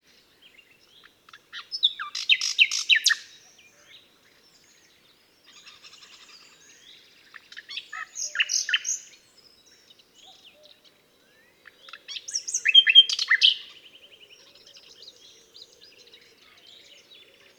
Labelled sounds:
Common Nightingale (Luscinia megarhynchos)
- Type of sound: song
- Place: PN de Monfrague, Extremadura, Spain
- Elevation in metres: 280
- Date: 2013-04-04 08:30